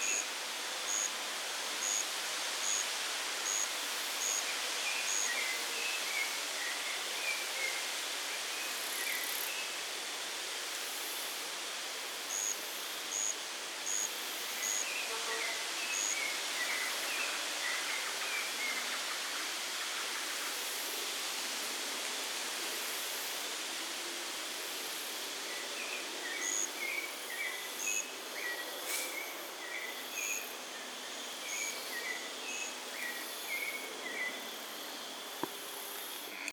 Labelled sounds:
Hauxwell's Thrush (Turdus hauxwelli)
- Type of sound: song